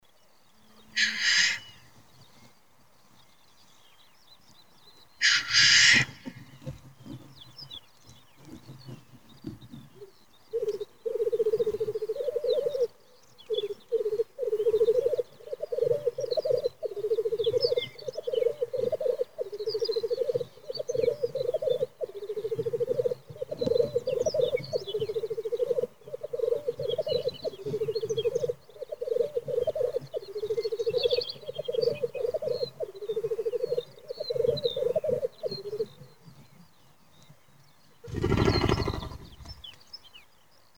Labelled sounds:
Black Grouse (Lyrurus tetrix)
- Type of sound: song
- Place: Villar-d'Arène, Hautes-Alpes, Provence-Alpes-Côte d'Azur, France
- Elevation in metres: 2100
- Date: 2014-05-18 06:00